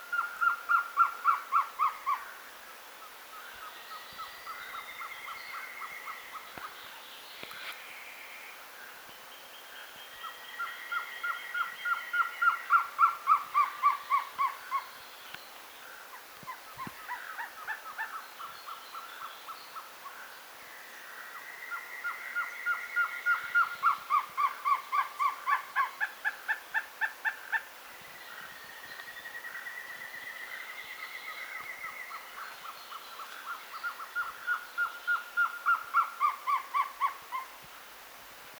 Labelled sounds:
Blue-crowned Trogon (Trogon curucui)
- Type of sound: call